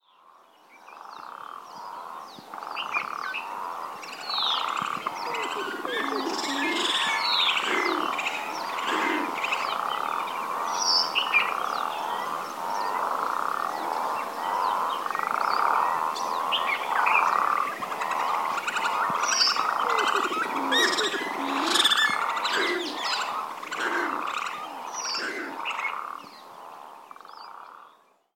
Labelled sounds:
Black Crake (Zapornia flavirostra)
- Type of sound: call
- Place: Klerksdorp, Southern DC, North West, South Africa
- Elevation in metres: 1300
- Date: 2018-10-15 05:30
- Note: Amplified and mike movement noise cut off. In water at Schoonspruit